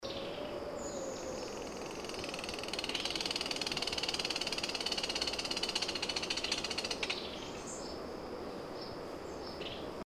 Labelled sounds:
Squirrel Cuckoo (Piaya cayana)
- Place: Montecristo National Park, El Salvador
- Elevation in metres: 840
- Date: 2008-11-08 9:00